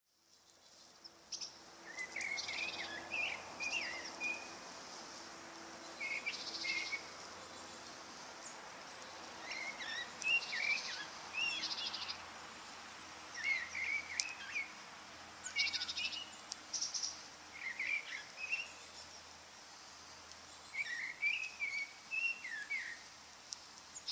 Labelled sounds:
Common Blackbird (Turdus merula)
- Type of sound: song
- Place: Heikkilä, Kirkkonummi, Uusimaa, Finland
- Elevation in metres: 30
- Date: 2014-03-23 07:19